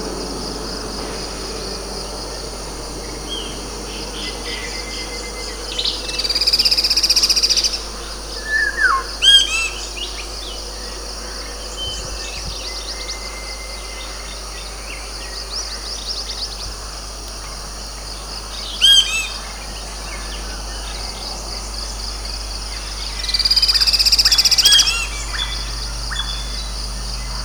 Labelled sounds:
Buff-rumped Woodpecker (Meiglyptes tristis)
- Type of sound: song